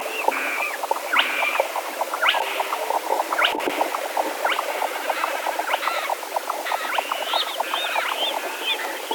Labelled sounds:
Jack Snipe (Lymnocryptes minimus)
- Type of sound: song
- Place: Biebrza Marshes, Dluga Luka, Poland
- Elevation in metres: 100
- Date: 2013-04-25 20:59
- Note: typical display song during song flight, one singing bird recorded while flying over